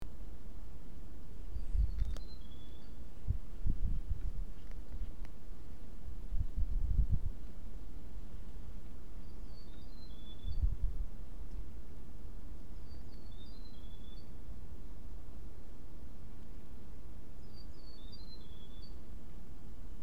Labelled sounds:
Tomtit (Petroica macrocephala)
- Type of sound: song
- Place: Punakaiki, Buller District, West Coast, New Zealand
- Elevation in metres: 10
- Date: 2015-09-06 17:00
- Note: Bird recorded from a distance